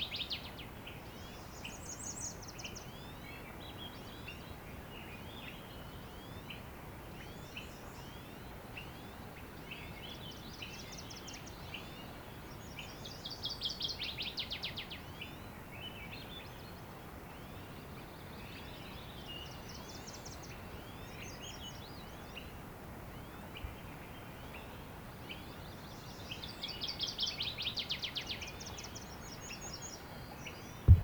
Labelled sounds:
Pine Siskin (Spinus pinus)
- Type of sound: call